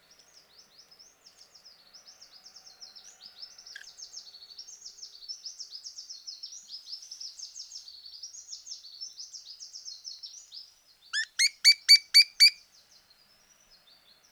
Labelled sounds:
Black-throated Tody-Tyrant (Hemitriccus granadensis)
- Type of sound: song